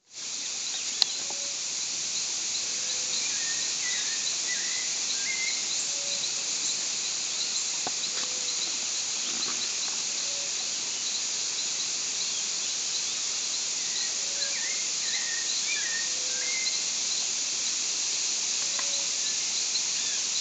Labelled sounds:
Spectacled Thrush (Turdus nudigenis)
- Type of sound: song
- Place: Santa María, Santa María, Boyaca, Colombia
- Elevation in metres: 750
- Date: 2016-04-27 05:30